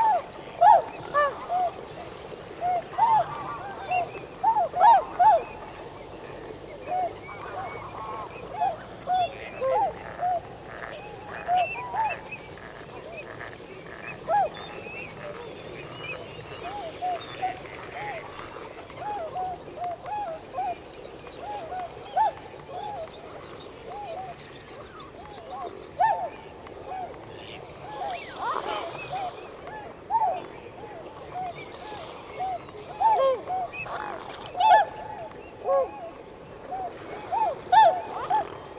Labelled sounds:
Tundra Swan (Cygnus columbianus)
- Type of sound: call